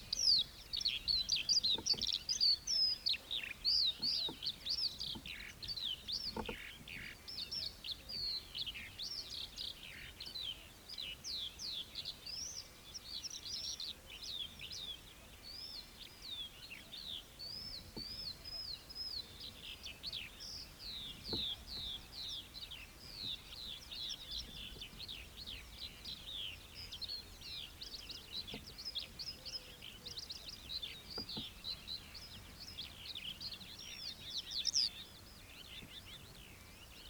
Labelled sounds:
Eurasian Skylark (Alauda arvensis)
- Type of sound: song